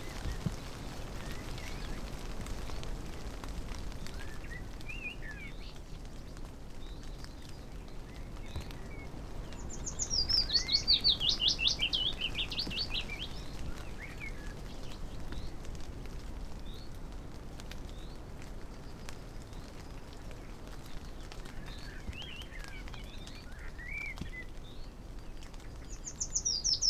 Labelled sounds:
Willow Warbler (Phylloscopus trochilus)
- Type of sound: song